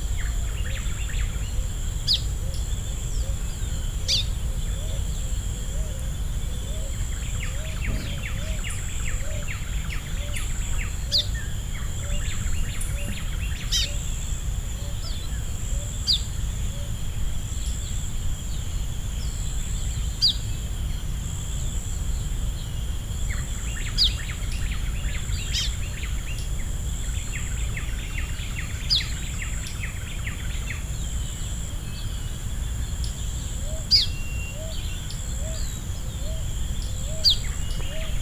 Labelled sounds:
Variable Seedeater (Sporophila corvina)
- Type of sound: call